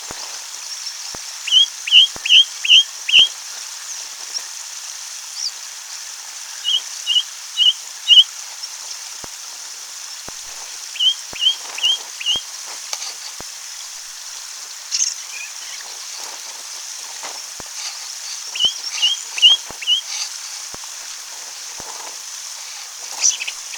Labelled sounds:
Ring Ouzel (Turdus torquatus)
- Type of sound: song
- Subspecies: torquatus
- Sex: male
- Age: adult
- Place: Ryedale District (near Hutton-le-Hole), North Yorkshire, England, United Kingdom
- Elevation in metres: 220
- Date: 2016-05-03 09:00
- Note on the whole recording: This bird is singing the simple song of the Rosedale Type 1 (homologous) and Type 2 dialect. This is interspersed with bursts of complex song – the complex song of T.t.torquatus appears to be totally random in structure and is made up on the spot. The sonogram shows a group of 5 notes of the Rosedale Type 1 and a group of 4 notes of the Type 2 simple song